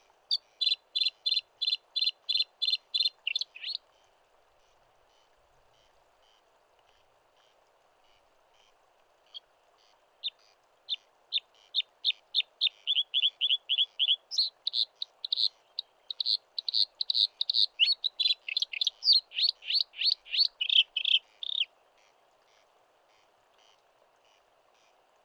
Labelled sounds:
Bluethroat (Luscinia svecica)
- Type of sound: song